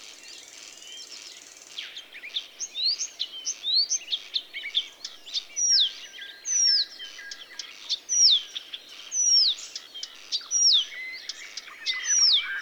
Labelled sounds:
Blyth's Reed Warbler (Acrocephalus dumetorum)